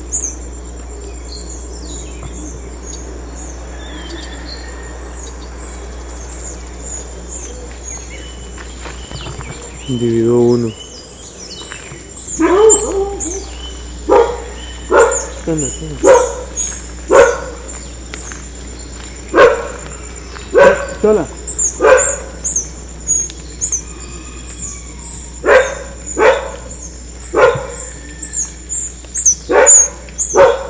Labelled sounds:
Rufous-tailed Hummingbird (Amazilia tzacatl)
- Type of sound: song